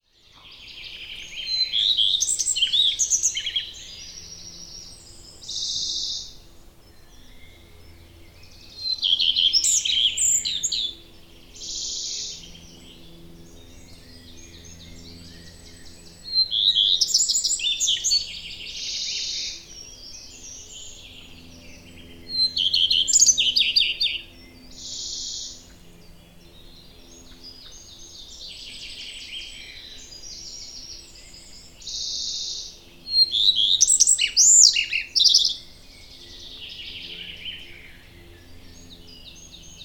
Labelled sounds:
Common Redstart (Phoenicurus phoenicurus)
- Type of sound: song
- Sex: male
- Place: Arrondissement de Poitiers (near Quinçay), Vienne, Nouvelle-Aquitaine, France
- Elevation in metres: 130
- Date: 2021-05-07 11:00